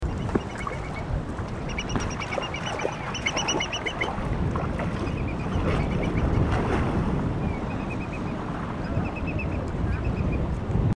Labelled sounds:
Hudsonian Whimbrel (Numenius hudsonicus)
- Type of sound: call
- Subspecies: hudsonicus
- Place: Supermercado Nova Compra - Smart Supermercados, Rio Tinto, Paraíba, Brazil
- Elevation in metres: 0
- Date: 2018-09-08 07:30